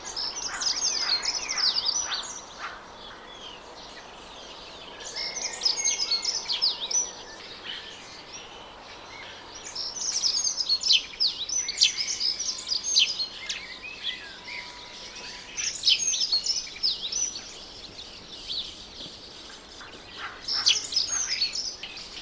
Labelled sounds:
Dunnock (Prunella modularis)
- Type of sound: song
- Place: Gedser, Danmarksgade, Denmark
- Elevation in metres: 8
- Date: 2017-05-21 07:57